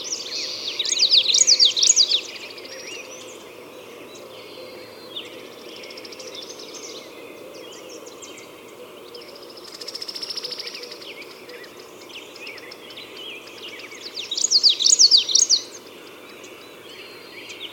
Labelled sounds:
Common Yellowthroat (Geothlypis trichas)
- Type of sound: song
- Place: Mission Creek Nature Park (near Olympia), Thurston County, Washington, United States
- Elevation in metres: 50
- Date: 2019-05-05 06:18